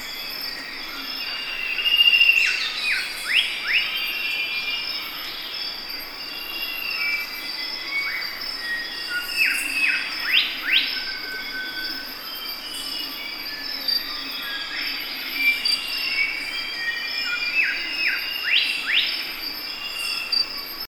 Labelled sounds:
Grey Whistler (Pachycephala simplex)
- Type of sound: song